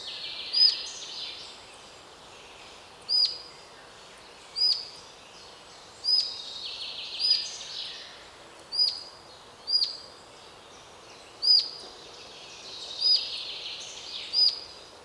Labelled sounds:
Collared Flycatcher (Ficedula albicollis)